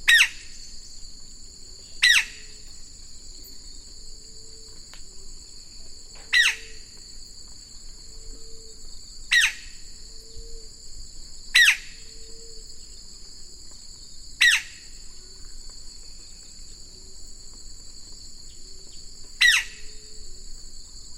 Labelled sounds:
White-bellied Woodpecker (Dryocopus javensis)
- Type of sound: call